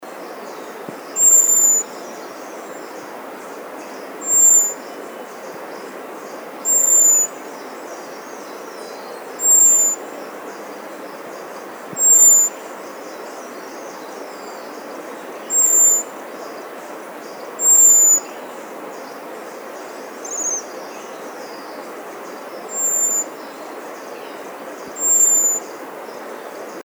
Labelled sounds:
Sooty Thrush (Turdus nigrescens)
- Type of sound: call
- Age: adult
- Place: Copey, Dota, Provincia de Cartago, Costa Rica
- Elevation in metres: 2600
- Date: 2021-01-06 06:30